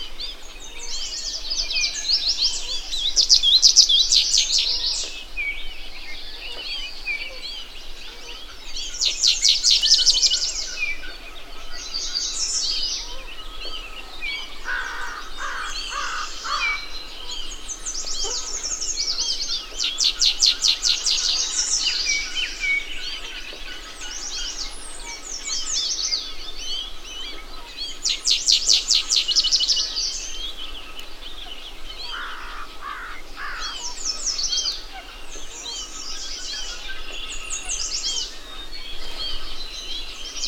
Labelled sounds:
American Goldfinch (Spinus tristis)